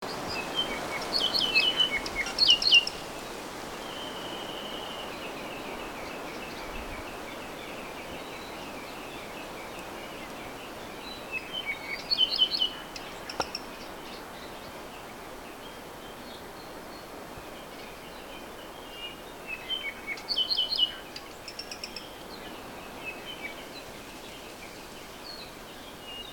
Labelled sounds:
Apapane (Himatione sanguinea)
- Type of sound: song
- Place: Waikamoi Reserve, Haleakala, Maui Island, Hawaii, United States
- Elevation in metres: 1850
- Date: 2010-06-21
- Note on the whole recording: bird not seen - 90% sure of ID